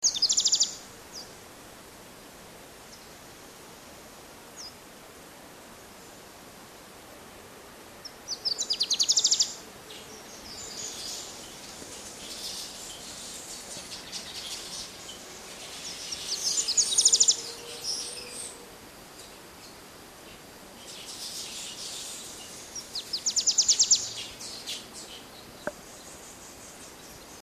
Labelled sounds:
Variable Sunbird (Cinnyris venustus)
- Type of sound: call, song
- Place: Clansen Court, Mathaiga, Nairobi, Kenya
- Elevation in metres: 1667
- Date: 2010-03-22